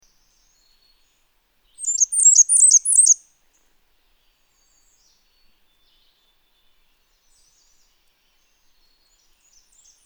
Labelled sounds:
Blackburnian Warbler (Setophaga fusca)
- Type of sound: song
- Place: Moose Brook, Coos Co., New Hampshire, United States
- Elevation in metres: 630
- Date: 2011-05-26 07:00